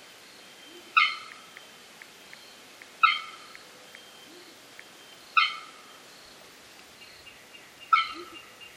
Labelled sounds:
Amazonian Motmot (Momotus momota)
- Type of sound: song
- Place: Porto Franco, Maranhão Ecopousada Brasil, Brazil
- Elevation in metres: 280
- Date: 2022-12-01 10:30